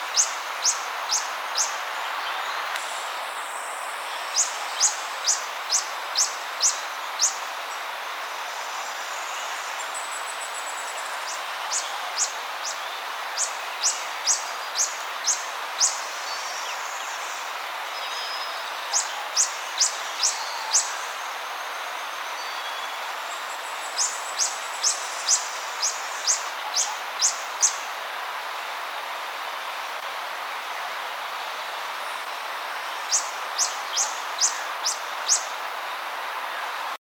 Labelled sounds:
Brown Violetear (Colibri delphinae)
- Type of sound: song